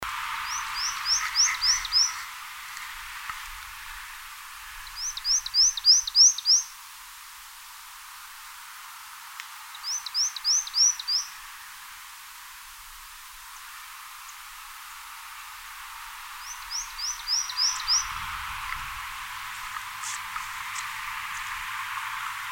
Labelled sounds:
Marsh Tit (Poecile palustris)
- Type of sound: song
- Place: Ammersee-Ammer River mouth trails, Oberbayern, Bayern, Germany
- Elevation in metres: 550
- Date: 2018-02-13 12:00